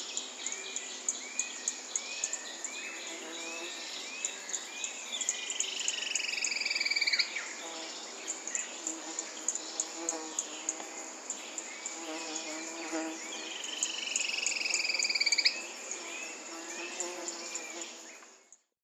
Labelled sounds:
White-throated Spadebill (Platyrinchus mystaceus)
- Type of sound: song